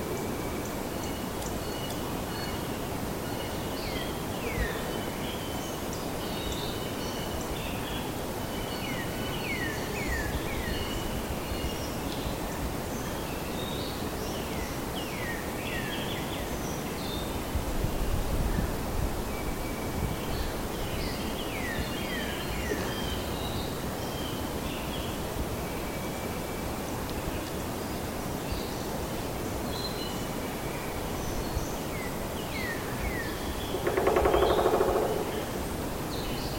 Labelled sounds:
Pileated Woodpecker (Dryocopus pileatus)
- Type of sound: drumming